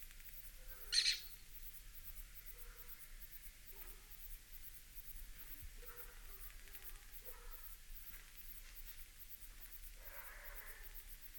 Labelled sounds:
Lesser Kestrel (Falco naumanni)
- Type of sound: call